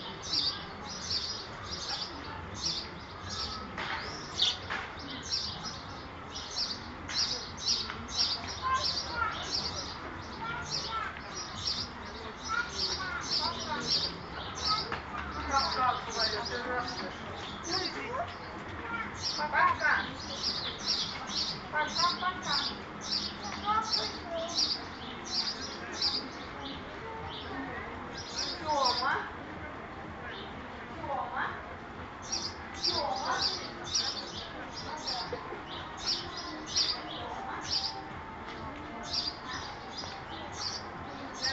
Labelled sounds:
House Sparrow (Passer domesticus)
- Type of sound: song